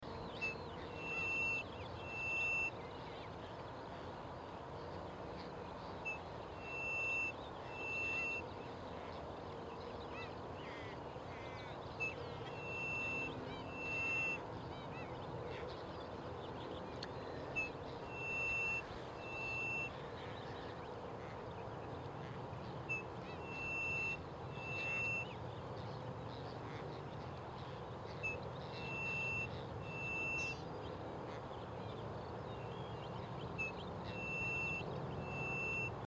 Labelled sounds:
Little Grassbird (Poodytes gramineus)
- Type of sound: call
- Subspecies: goulburni
- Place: Point Wilson, Victoria, Australia
- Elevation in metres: 0
- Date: 2011-09-17 09:00
- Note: A bird calling from reeds